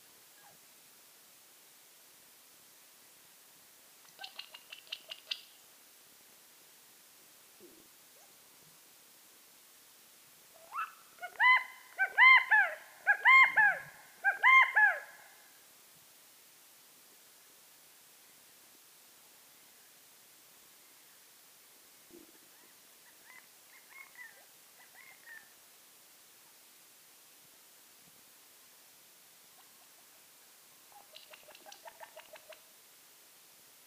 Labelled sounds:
California Quail (Callipepla californica)